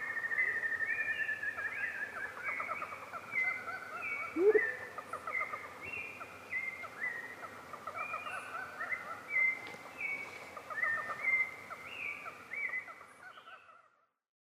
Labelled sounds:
Amazonian Motmot (Momotus momota)